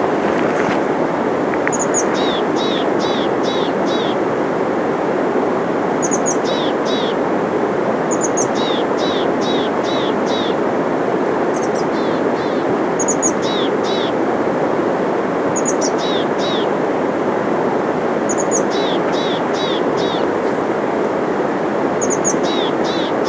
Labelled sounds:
Grey-headed Chickadee (Poecile cinctus)
- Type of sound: call